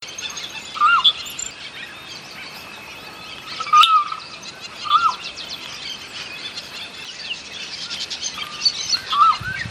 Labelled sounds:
Limpkin (Aramus guarauna)
- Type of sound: song
- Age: adult
- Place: Piscicultura - Goiânia, Goiânia, Goiás, Brazil
- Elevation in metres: 700
- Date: 2020-10-17 9:01